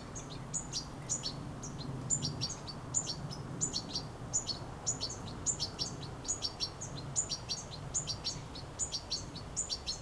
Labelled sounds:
European Goldfinch (Carduelis carduelis)